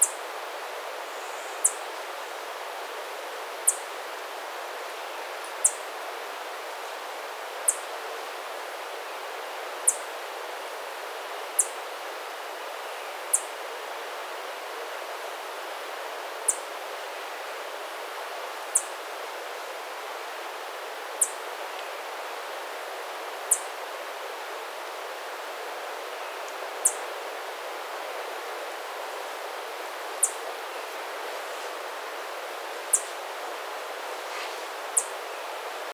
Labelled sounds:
Buff-tailed Coronet (Boissonneaua flavescens)
- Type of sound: song